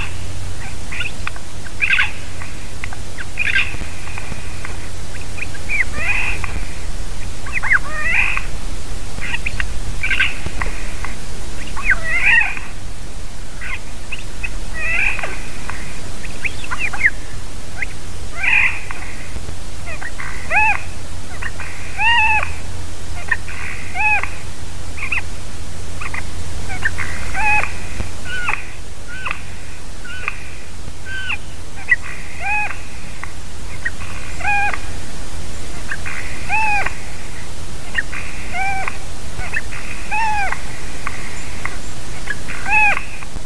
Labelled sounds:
Eurasian Jay (Garrulus glandarius)
- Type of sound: song